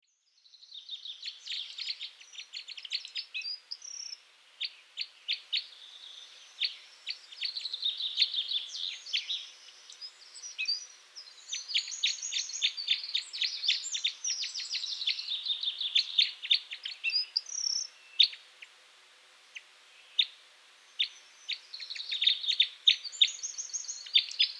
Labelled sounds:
Red Crossbill (Loxia curvirostra)
- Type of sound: call, song
- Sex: female, male
- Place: Sula, Møre og Romsdal, Norway
- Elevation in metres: 220
- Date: 2014-03-30 09:00